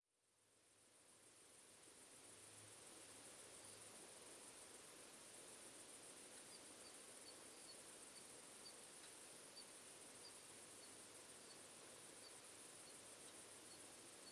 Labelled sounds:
Northern Wheatear (Oenanthe oenanthe)
- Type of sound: call, subsong
- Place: Landsort, Nynäshamn Municipality, Stockholms län, Sweden
- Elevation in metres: 10
- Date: 2023-08-23 01:30